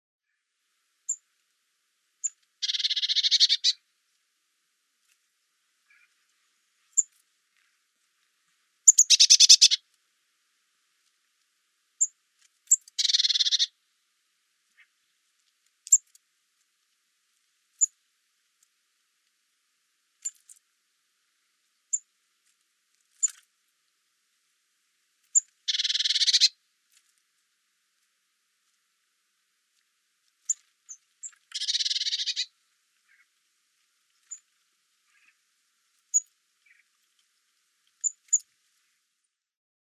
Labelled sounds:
Eurasian Blue Tit (Cyanistes caeruleus)
- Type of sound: alarm call, call
- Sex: male
- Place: Rivnens'ka oblast, Ukraine
- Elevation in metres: 180
- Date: 2018-12-27 11:30